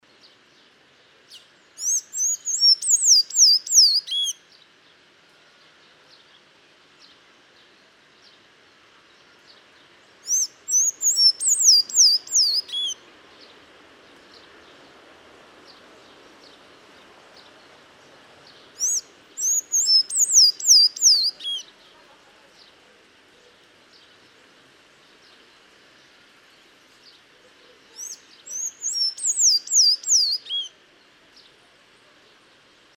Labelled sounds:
Sayaca Tanager (Thraupis sayaca)
- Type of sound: song
- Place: Ouro Preto, Minas Gerais, Brazil
- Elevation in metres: 1300
- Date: 2003-09-12 09:19
- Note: In town on varanda of Pousada Ouro Preto - the bird recorded in XC84791, 25 mins after playback